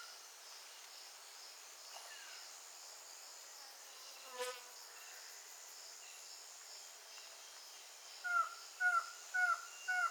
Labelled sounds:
White-shouldered Antshrike (Thamnophilus aethiops)
- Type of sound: song